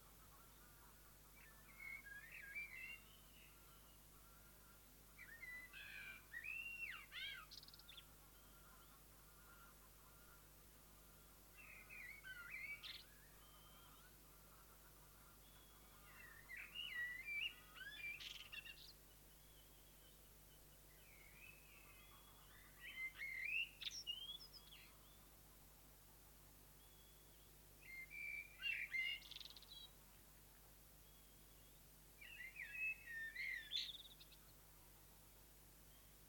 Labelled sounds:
Common Blackbird (Turdus merula)
- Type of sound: dawn song
- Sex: male
- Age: adult
- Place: Rùm, Highland Council, Scotland, United Kingdom
- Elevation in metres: 10
- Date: 2021-04-25 04:46